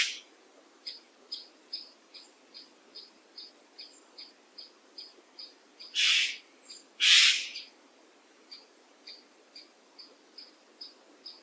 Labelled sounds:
Eurasian Jay (Garrulus glandarius)
- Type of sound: alarm call